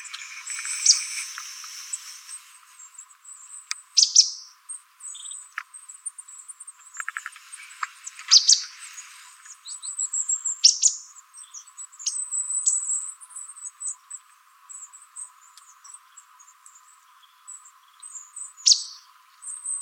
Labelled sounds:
Marsh Tit (Poecile palustris)
- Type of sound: alarm call